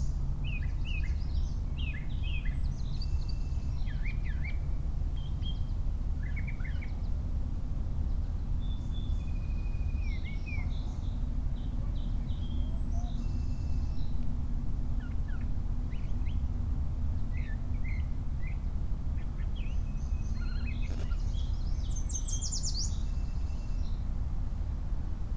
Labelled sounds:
Brown Thrasher (Toxostoma rufum)
- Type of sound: song